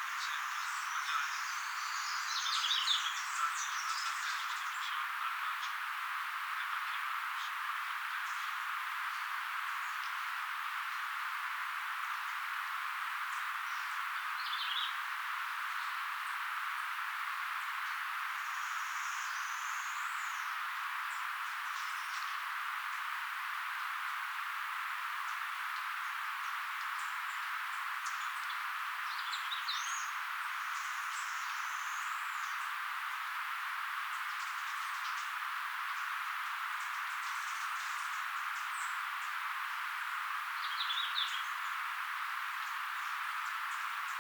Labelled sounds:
Ashy-throated Bush Tanager (Chlorospingus canigularis)
- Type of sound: song